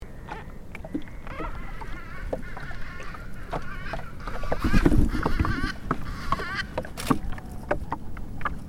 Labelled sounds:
Black-and-white-casqued Hornbill (Bycanistes subcylindricus)
- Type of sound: flight call, song
- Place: Mbam et Djerem National Park, Sanaga river, near to the WCS research station for Chimpanzee studies, Cameroon
- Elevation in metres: 700
- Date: 2019-03-04 16:00
- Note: Same pair as XC467984